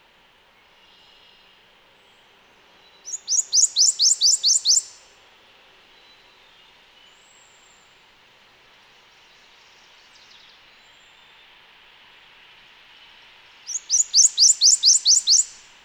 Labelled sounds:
Prothonotary Warbler (Protonotaria citrea)